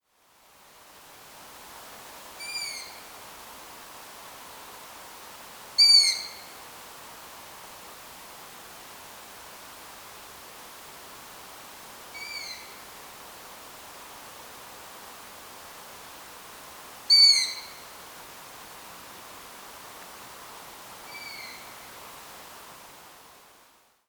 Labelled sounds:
Long-eared Owl (Asio otus)
- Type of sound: begging call
- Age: juvenile
- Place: Tychy, Tychy, śląskie, Poland
- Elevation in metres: 260
- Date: 2019-06-27 21:52
- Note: Mixed forest, high pass filter 1600 Hz 6 dB, ZOOM H1n